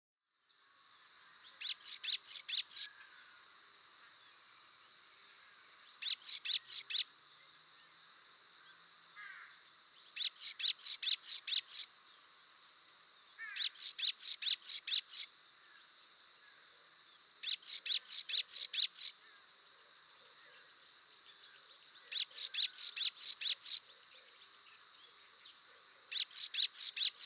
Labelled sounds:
Japanese Tit (Parus minor)
- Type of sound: song
- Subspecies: nigriloris
- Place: Banna Park, Ishigaki-jima, Japan
- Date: 2015-05-27 6:30